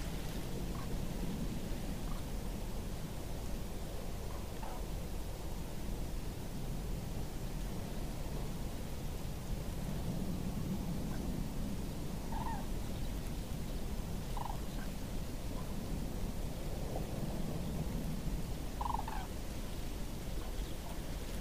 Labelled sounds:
Common Crane (Grus grus)
- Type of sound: flight call